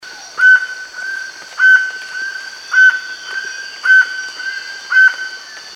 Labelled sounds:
Shovel-billed Kookaburra (Clytoceyx rex)
- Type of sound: song
- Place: Ok Ma road, Tabubil, Western Province, Papua New Guinea
- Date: 2008-09-14 06:45